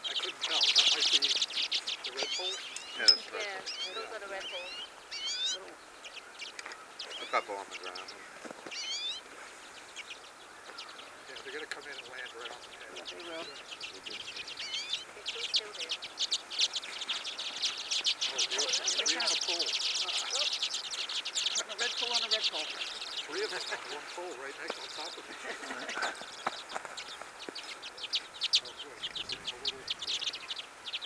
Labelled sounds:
Common Redpoll (Acanthis flammea)
- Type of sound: call, flight call
- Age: adult
- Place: Croton Point Park, Croton, New York, United States
- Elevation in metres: 30
- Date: 2021-02-12 14:00
- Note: Recorded during the "superflight" irruption of 2020-21. About 20 in this location, kept there by people continually putting out seed. Arctic (Hoary) Redpoll also seen in this flock. Many birders present. Other species included Snow Bunting, Horned Lark, Savannah Sparrow, etc